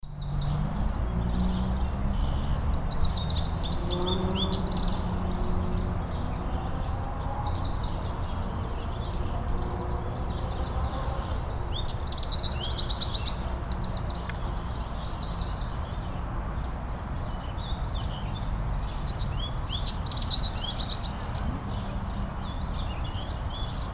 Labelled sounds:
American Goldfinch (Spinus tristis)
- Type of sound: song
- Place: Ile Sainte-Hélène, Canada
- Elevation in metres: 10
- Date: 2015-05-17 10:00
- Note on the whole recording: should listen to it again